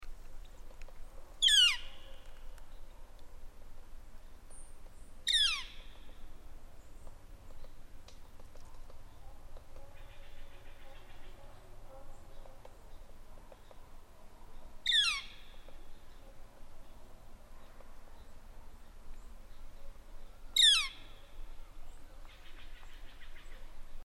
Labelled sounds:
Northern Flicker (Colaptes auratus)